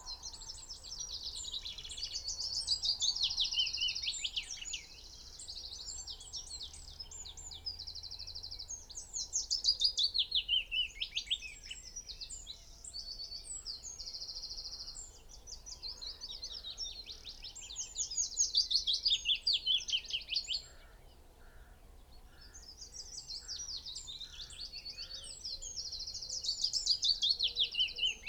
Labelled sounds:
Willow Warbler (Phylloscopus trochilus)
- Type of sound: song